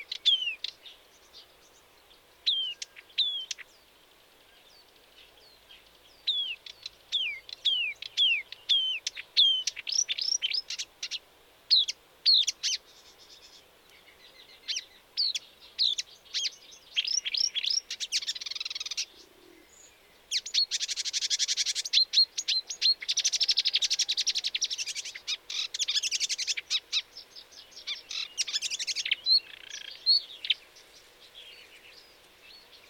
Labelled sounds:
Marsh Warbler (Acrocephalus palustris)
- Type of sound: song